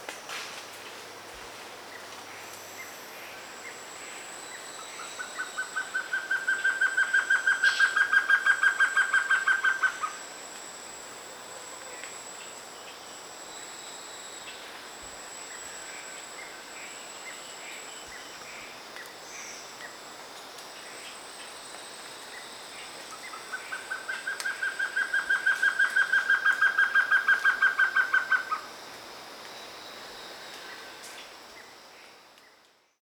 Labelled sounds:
Guianan Trogon (Trogon violaceus)
- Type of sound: song